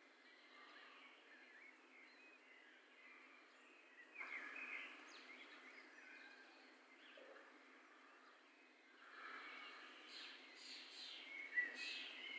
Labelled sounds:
Common Blackbird (Turdus merula)